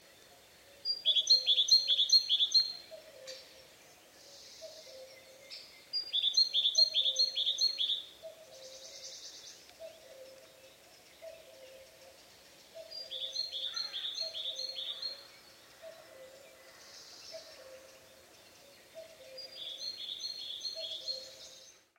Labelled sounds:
Great Tit (Parus major)
- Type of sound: song
- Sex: male
- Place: Quinçay, Vienne, Poitou-Charentes, France
- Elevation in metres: 140
- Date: 2013-05-04 08:00